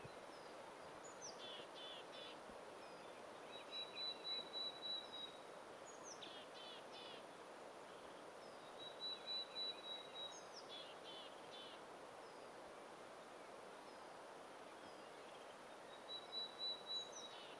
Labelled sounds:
Willow Tit (Poecile montanus)
- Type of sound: song
- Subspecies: montanus
- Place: Montmaur, Hautes-Alpes, Provence-Alpes-Côte d'Azur, France
- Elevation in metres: 1400
- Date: 2019-05-31 19:30